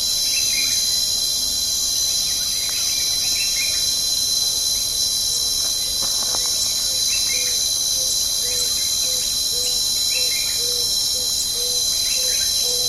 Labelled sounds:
Narina Trogon (Apaloderma narina)
- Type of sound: song